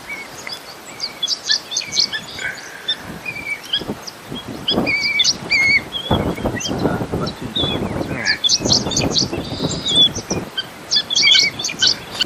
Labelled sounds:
Correndera Pipit (Anthus correndera)
- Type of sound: flight call, song
- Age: adult
- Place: Mostardas, Rio Grande do Sul, Brazil
- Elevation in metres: 10
- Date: 2021-11-09 15:27